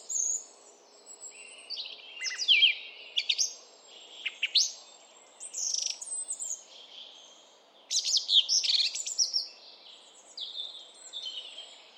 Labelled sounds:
Song Thrush (Turdus philomelos)
- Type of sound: song